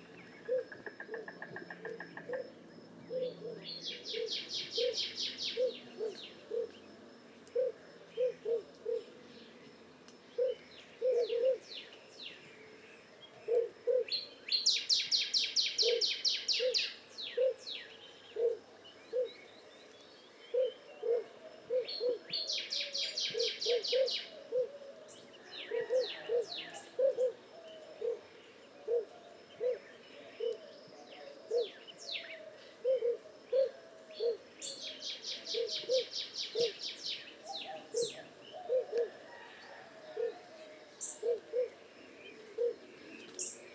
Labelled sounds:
Russet-crowned Motmot (Momotus mexicanus)